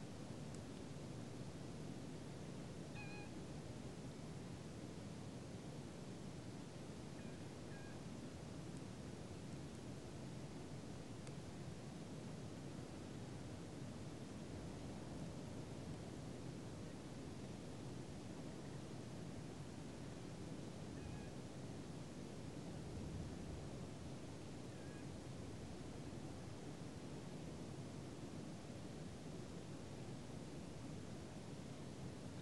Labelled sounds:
Eurasian Coot (Fulica atra)
- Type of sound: nocturnal flight call